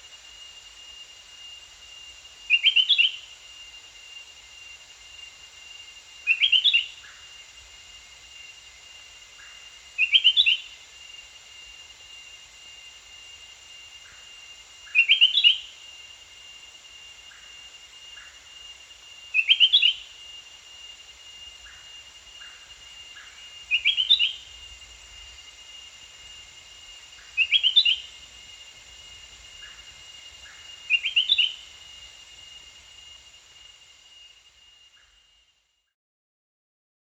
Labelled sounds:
Spectacled Bulbul (Ixodia erythropthalmos)
- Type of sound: song